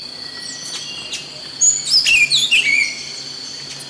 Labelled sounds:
Buff-throated Saltator (Saltator maximus)
- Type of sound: song
- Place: Finca Monteverde at Olinda II, Merida, Venezuela
- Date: 2000-07-26 06:30
- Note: ID certainty 90%. (Archiv. tape 112 side B track 7 seq. B)